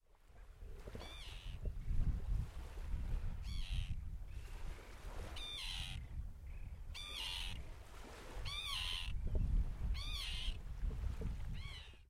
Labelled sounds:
White-cheeked Tern (Sterna repressa)
- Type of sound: call
- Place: Abu Dhabi, United Arab Emirates
- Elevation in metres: 0
- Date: 2015-05-15 09:30
- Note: Single bird flying over and calling near nesting site